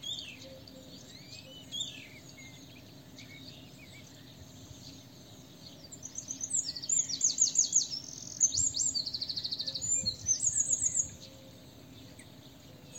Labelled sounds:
Eurasian Wren (Troglodytes troglodytes)
- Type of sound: song